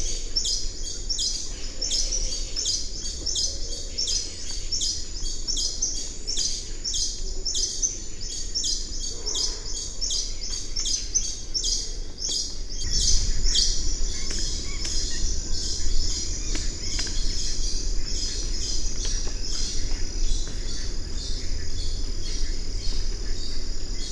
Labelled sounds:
Long-tailed Hermit (Phaethornis superciliosus)
- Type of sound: song